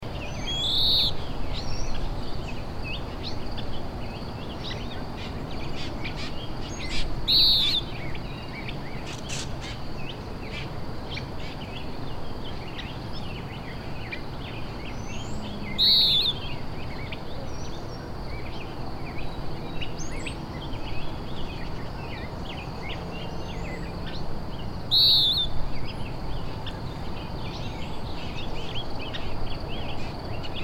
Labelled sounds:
Western Wood Pewee (Contopus sordidulus)
- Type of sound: song
- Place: Confluence Park, Delta, Delta County, Colorado, United States
- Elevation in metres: 1500
- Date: 2014-05-29 06:45